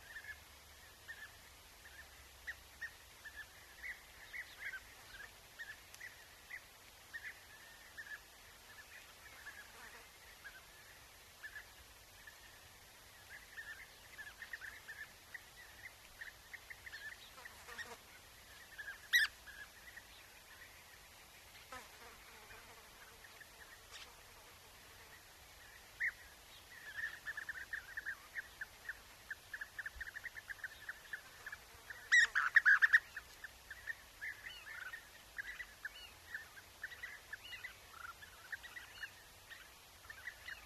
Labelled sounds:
European Bee-eater (Merops apiaster)